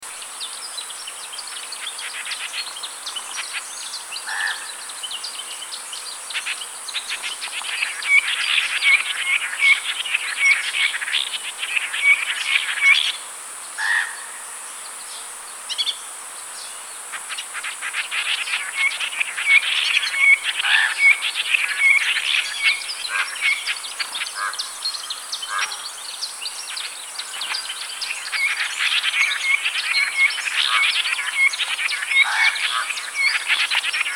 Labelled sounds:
Cape Batis (Batis capensis)
- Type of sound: call
- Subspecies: sola
- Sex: female, male
- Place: Rumphi, Northern Region, Malawi
- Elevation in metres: 2300
- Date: 2015-12-01 17:02